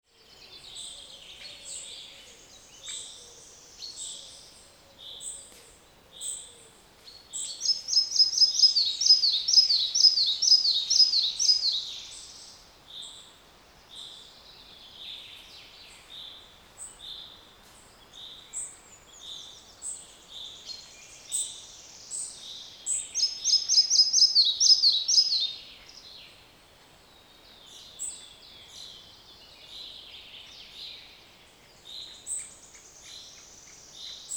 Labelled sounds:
Red-breasted Flycatcher (Ficedula parva)
- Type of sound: song
- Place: Gmina Iłowo-Osada (near Iłowo-Osada), działdowski, warmińsko-mazurskie, Poland
- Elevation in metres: 150
- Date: 2017-06-17 06:00